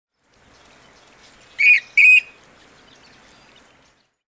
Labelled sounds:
Western Grebe (Aechmophorus occidentalis)
- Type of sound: call
- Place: Otay Lakes, San Diego Co., California, United States
- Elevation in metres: 140
- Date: 2018-01-24 07:50